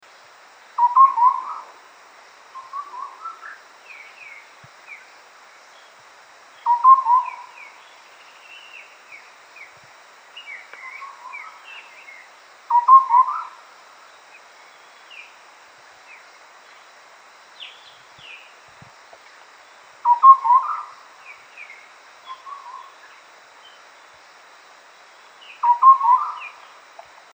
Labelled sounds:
Sri Lanka Scimitar Babbler (Pomatorhinus melanurus)
- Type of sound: song
- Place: Sinharaja NP, Ratnapura, Sri Lanka
- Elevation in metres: 500
- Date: 2014-12-15